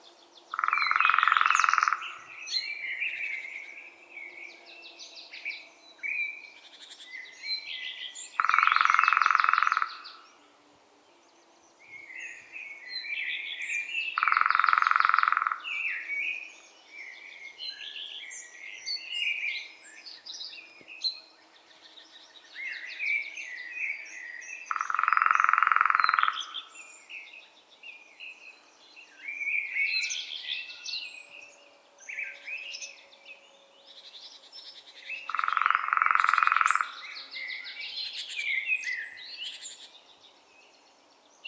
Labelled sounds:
Lesser Spotted Woodpecker (Dryobates minor)
- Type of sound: drumming